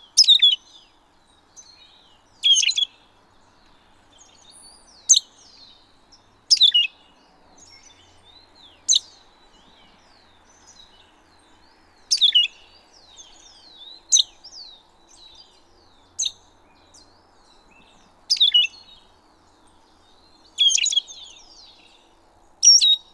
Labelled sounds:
Large-footed Finch (Pezopetes capitalis)
- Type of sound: song